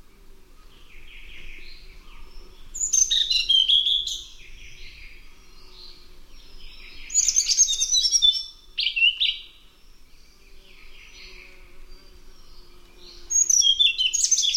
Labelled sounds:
Hainan Blue Flycatcher (Cyornis hainanus)
- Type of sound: song